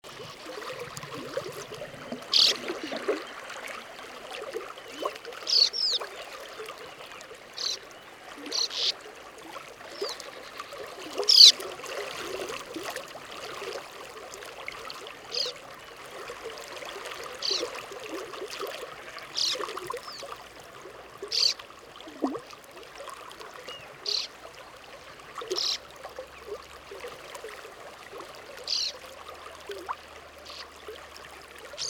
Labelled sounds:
Sand Martin (Riparia riparia)
- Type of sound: alarm call, call
- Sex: female, male
- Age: adult
- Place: Sgeith Chùrr, Highland, Scotland, United Kingdom
- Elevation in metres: 200
- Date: 2020-05-03 11:40
- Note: Flock alarm-calling around riverbank colony